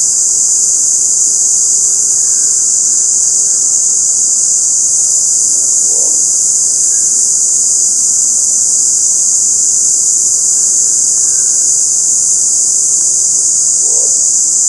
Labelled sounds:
Green Imperial Pigeon (Ducula aenea)
- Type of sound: song